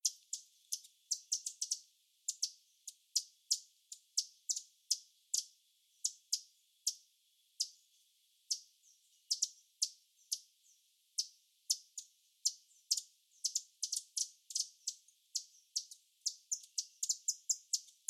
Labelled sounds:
Paradise Tanager (Tangara chilensis)
- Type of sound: call
- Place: Copalinga Lodge (Zamora - Zamora Chinchipe), Ecuador
- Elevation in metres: 950
- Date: 2015-01-02 11:00